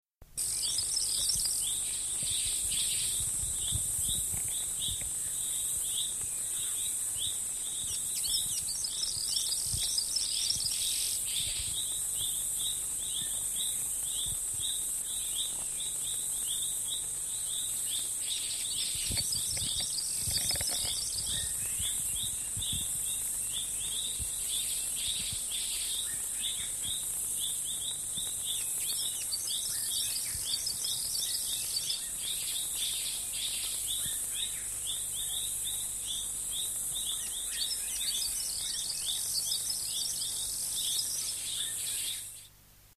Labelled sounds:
Moreau's Sunbird (Cinnyris moreaui)
- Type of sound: song
- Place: Ndundulu, Udzungwa Mts, Iringa Region, Tanzania
- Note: Song typical, a very fast flow of notes